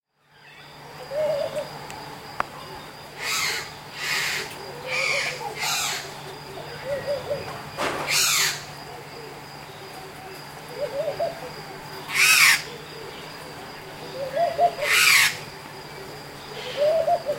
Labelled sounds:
Laughing Dove (Spilopelia senegalensis)
- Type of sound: song
- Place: Ngamiland South District, North West, Botswana
- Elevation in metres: 950
- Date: 2014-02-12 8:10